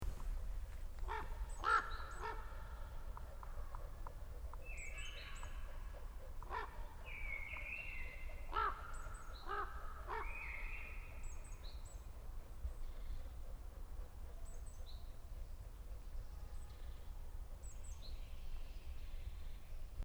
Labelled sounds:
Northern Raven (Corvus corax)
- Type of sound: flight call
- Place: Naturpark Stromberg-Heuchelberg, Baden-Württemberg, Germany
- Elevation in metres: 380
- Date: 2014-02-11
- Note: Two ravens flying above canopy